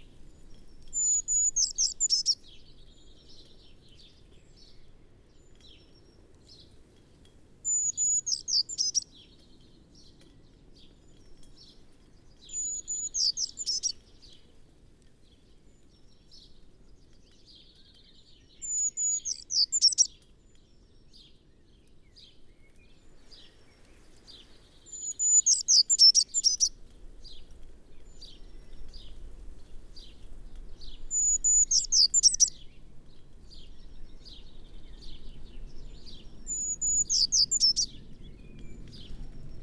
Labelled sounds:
Eurasian Blue Tit (Cyanistes caeruleus)